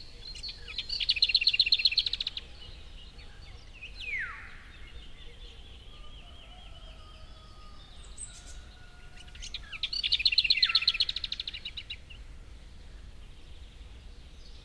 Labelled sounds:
Lesser Whitethroat (Curruca curruca)
- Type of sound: song